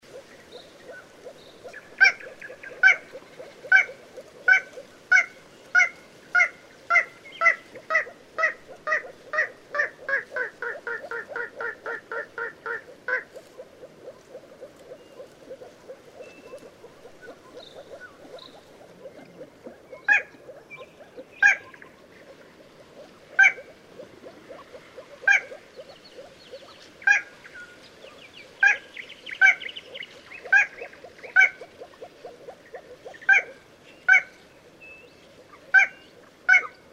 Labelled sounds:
Little Crake (Zapornia parva)
- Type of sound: song
- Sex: male
- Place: Brostugan, Uknö glo, Småland, Sweden
- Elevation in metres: 0
- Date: 2013-05-05 01:54